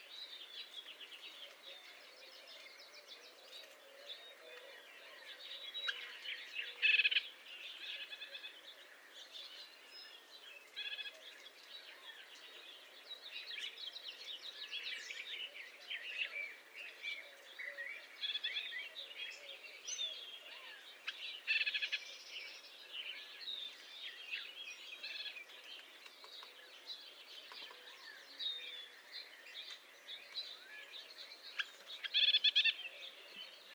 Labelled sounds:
White-breasted Nuthatch (Sitta carolinensis)